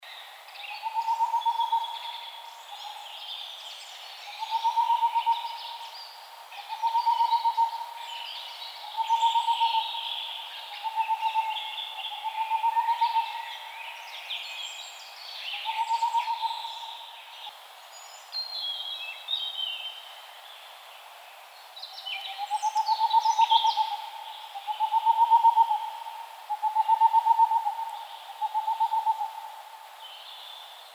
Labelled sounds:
Boreal Owl (Aegolius funereus)
- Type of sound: song
- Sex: male
- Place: Gmina Krzynowłoga Mała (near Grabowo-Zawady), Przasnysz County, Masovian Voivodeship, Poland
- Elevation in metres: 190
- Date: 2013-05-03 20:30